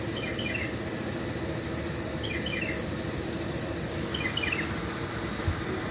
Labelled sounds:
White-throated Honeyeater (Melithreptus albogularis)
- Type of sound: call
- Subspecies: inopinatus
- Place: Milne Hill Reserve (near Chermside West), Brisbane City, Queensland, Australia
- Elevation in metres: 70
- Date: 2020-07-21 10:24
- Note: similar to call in XC351299